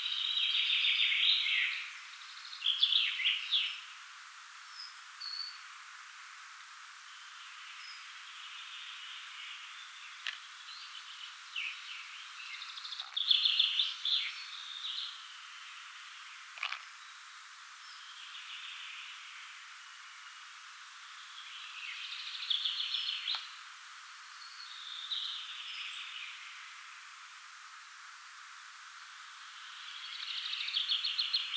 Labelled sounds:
Common Chaffinch (Fringilla coelebs)
- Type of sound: song